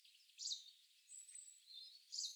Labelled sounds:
Greenish Warbler (Phylloscopus trochiloides)
- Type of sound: call
- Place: Malön, Kungsbacka Municipality, Hallands län, Sweden
- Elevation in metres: 5
- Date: 2020-05-30 10:30